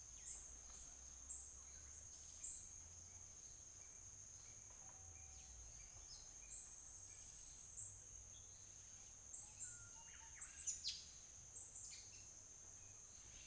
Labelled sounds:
Black-bellied Wren (Pheugopedius fasciatoventris)
- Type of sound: song
- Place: Portobelo, Provincia de Colón, Panama
- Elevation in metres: 90
- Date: 2017-09-23 09:00